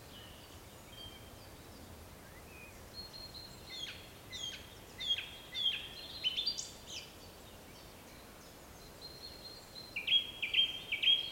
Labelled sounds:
Song Thrush (Turdus philomelos)
- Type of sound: song